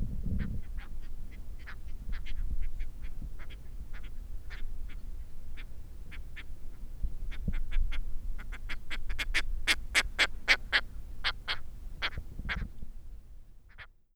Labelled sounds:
Caspian Tern (Hydroprogne caspia)